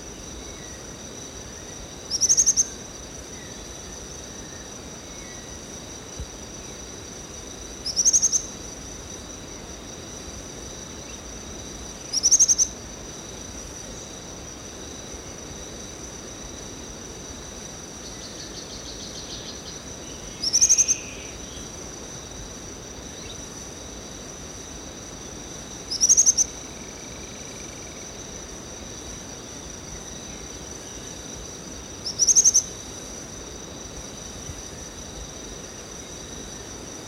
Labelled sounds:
Tropical Kingbird (Tyrannus melancholicus)
- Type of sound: call